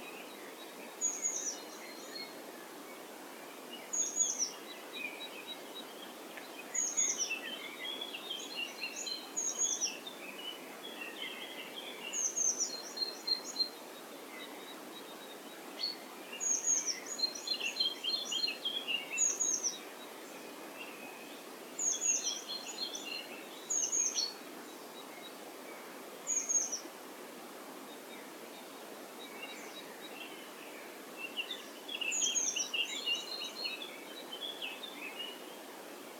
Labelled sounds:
Eurasian Blue Tit (Cyanistes caeruleus)